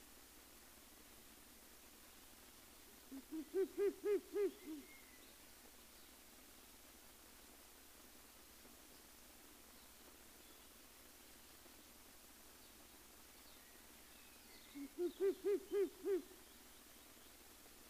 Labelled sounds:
Ural Owl (Strix uralensis)
- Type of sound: song